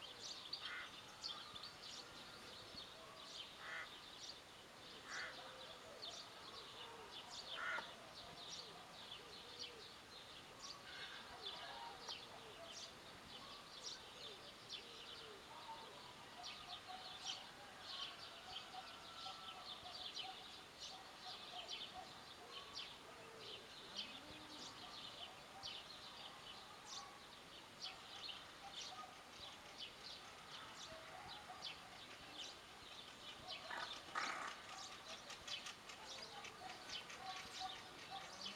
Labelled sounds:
Common Wood Pigeon (Columba palumbus)
- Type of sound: song